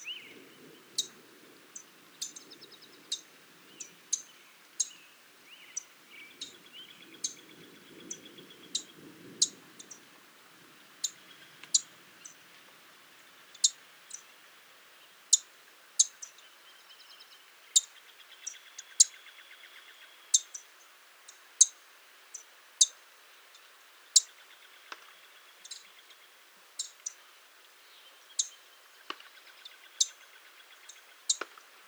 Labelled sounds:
Striped Sparrow (Oriturus superciliosus)
- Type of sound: alarm call